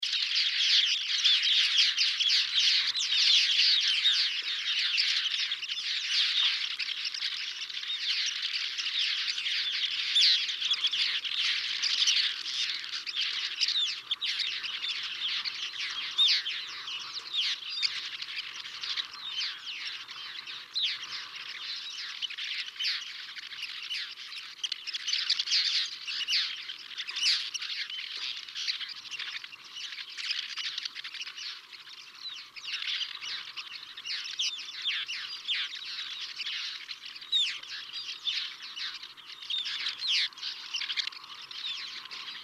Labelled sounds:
South African Cliff Swallow (Petrochelidon spilodera)
- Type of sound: call
- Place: NE of Calvinia, Northern Cape, South Africa
- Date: 2017-09-20 08:00
- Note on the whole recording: Calls of a large group around a bridge nesting colony